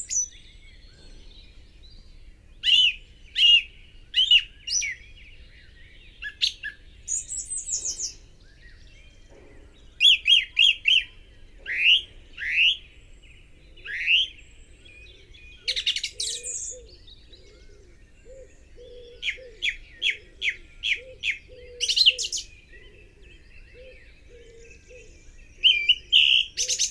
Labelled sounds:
Song Thrush (Turdus philomelos)
- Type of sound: song